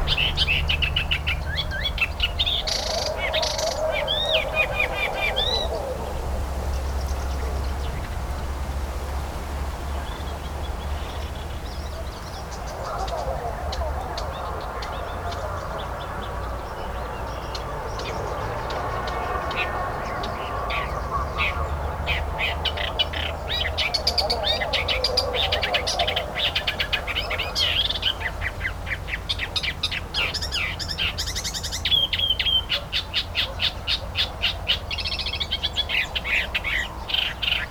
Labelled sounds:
Thick-billed Warbler (Arundinax aedon)
- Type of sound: song